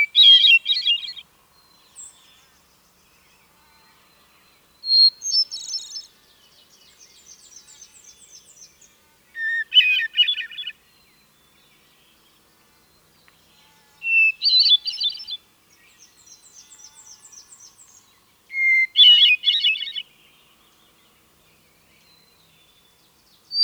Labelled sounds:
Hermit Thrush (Catharus guttatus)
- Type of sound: song